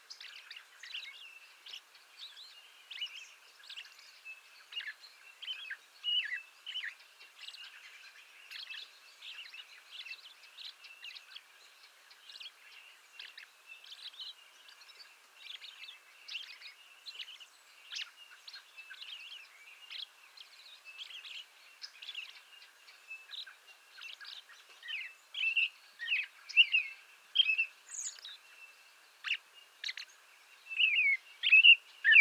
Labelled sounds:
American Robin (Turdus migratorius)